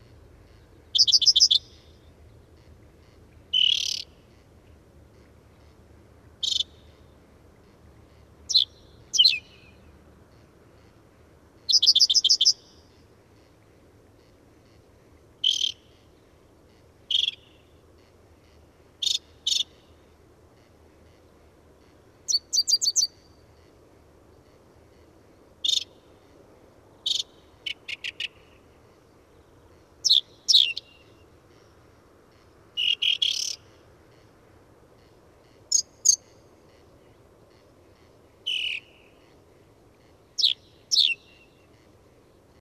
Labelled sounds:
Whinchat (Saxicola rubetra)
- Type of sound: Song